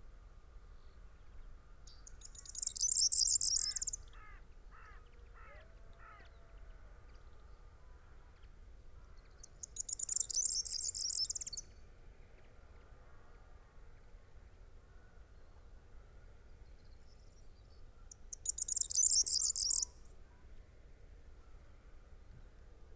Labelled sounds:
Corn Bunting (Emberiza calandra)
- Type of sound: song